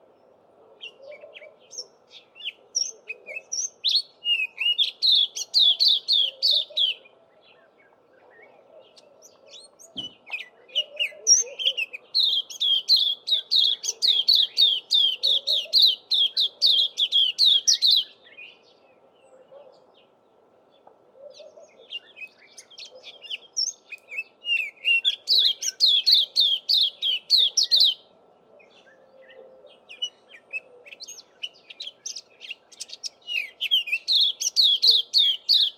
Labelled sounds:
Cape White-eye (Zosterops virens)
- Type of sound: dawn song
- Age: adult
- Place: 12 Willeton Road (near Makhanda), Western District, Eastern Cape, South Africa
- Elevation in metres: 600
- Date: 2021-11-06 05:00
- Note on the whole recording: Bird heard singing from a tree in a suburban garden in late spring on a warm calm morning. It is throwing in some mimicry of the Brown-hooded Kingfisher before some of the song phrases